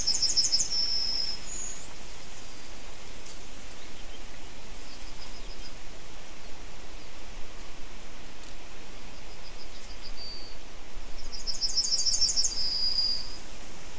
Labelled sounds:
Yellowhammer (Emberiza citrinella)
- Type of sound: song